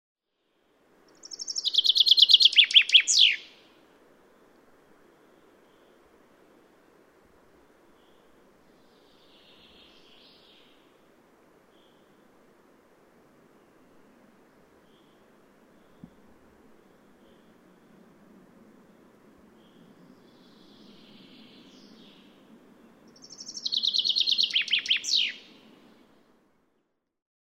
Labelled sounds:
Common Chaffinch (Fringilla coelebs)
- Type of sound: song
- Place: Germany Vereiner Alm, Mittenwald, Garmisch-Partenkirchen, Upper Bavaria, Bavaria, Germany
- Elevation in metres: 1400
- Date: 2013-05-04 12:30